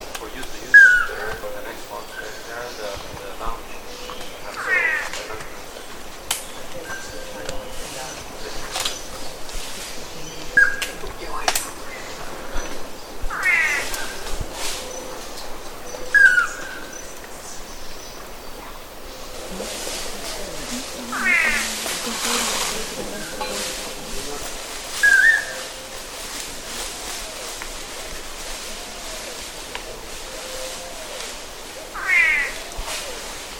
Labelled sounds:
Lance-tailed Manakin (Chiroxiphia lanceolata)
- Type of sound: call
- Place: Isla Coiba, Panama
- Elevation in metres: 0